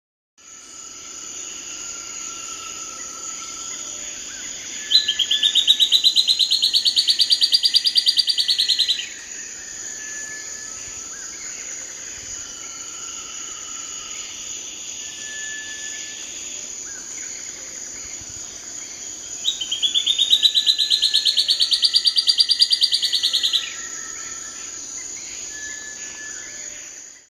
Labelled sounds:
Silvered Antbird (Sclateria naevia)
- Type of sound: song
- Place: crique Limonade amont, Saül, French Guiana
- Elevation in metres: 210
- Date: 2008-03-01 06:50